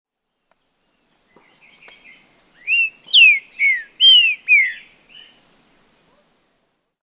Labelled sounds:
Green-winged Saltator (Saltator similis)
- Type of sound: canto
- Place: Trilha do Ribeirão do Meio, Lencois-BA, Bahia, Brazil
- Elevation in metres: 430
- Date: 2017-11-28 10:40